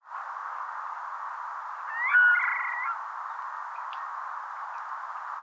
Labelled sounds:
Red-throated Loon (Gavia stellata)
- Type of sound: call
- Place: Offenbach (near Langen), Darmstadt, Hessen, Germany
- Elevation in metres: 100
- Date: 2022-02-05 09:00
- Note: two birds could be seen